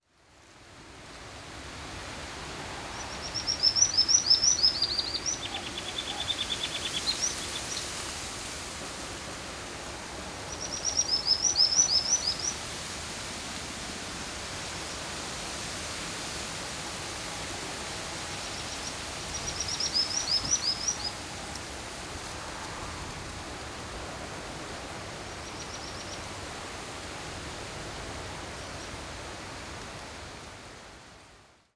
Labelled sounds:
Scarlet Minivet (Pericrocotus speciosus)
- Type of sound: song
- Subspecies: fohkiensis
- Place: Haiwan Forest Park, Fengxian, Shanghai, China
- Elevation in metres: 0
- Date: 2022-11-27 15:06